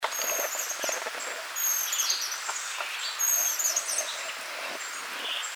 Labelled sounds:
White-whiskered Puffbird (Malacoptila panamensis)
- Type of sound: song
- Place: El Caucho Biological Station, Tumbes, Peru
- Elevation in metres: 350
- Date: 2009-06-12 12:00
- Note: Agitated vocalization in response to playback (start of series cut off) from a bird perched in understory of semi-deciduous woodland on slope above quebrada